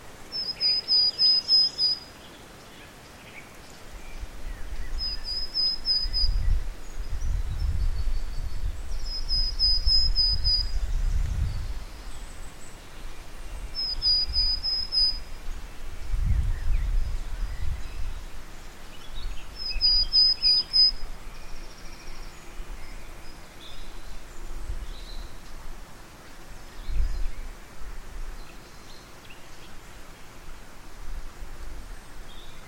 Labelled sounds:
Willow Tit (Poecile montanus)
- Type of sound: song, subsong
- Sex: male
- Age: adult
- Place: Abaújszántó, Gönc District, Borsod-Abaúj-Zemplén, Hungary
- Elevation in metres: 300
- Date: 2018-04-15 10:13
- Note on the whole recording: No modification. A male Willow Tit was singing on the edge of a young forest block (clearcut a few years before) and then started to utter very high-pitched, thin calls, fluttering his wings. Another bird (most probably a female) appeared and the two probably mated (but I did not see this)